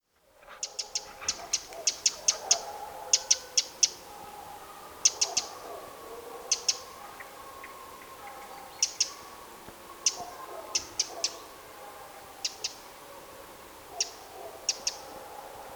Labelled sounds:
Eurasian Wren (Troglodytes troglodytes)
- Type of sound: alarm call
- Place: Saint-Vallier, Charente, Nouvelle-Aquitaine, France
- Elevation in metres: 110
- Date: 2019-12-28 10:30